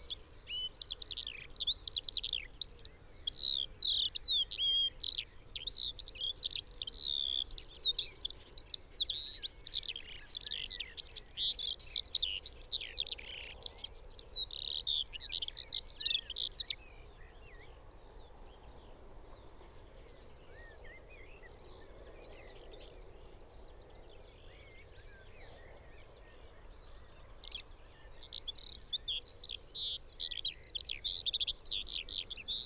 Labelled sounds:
Eurasian Skylark (Alauda arvensis)
- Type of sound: song